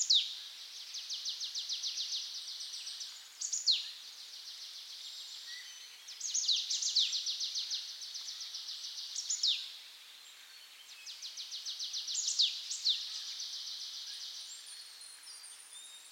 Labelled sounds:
Marsh Tit (Poecile palustris)